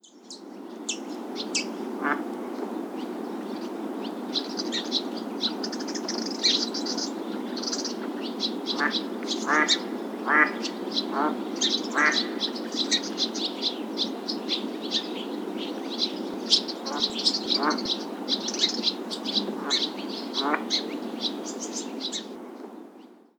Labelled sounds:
Cinnamon Teal (Spatula cyanoptera)
- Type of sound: call
- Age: adult
- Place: Oso Flaco Lake, Nipomo, California, United States
- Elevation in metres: 0
- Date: 2020-08-25 8:47
- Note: Bird seen dabbling in lake. (Sennheiser ME62 omni mic, 24 inch Roché parabola, Marantz PMD 661) Foggy, 63 deg F